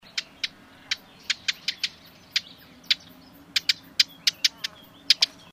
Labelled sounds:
Subalpine Warbler (Sylvia cantillans)
- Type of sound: call
- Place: Spain Regató, PN Montserrat, Spain
- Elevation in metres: 600
- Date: 2010-07-08 10:04